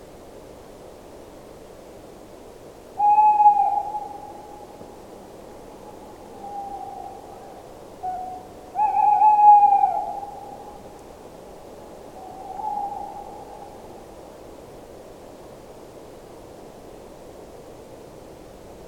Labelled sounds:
Tawny Owl (Strix aluco)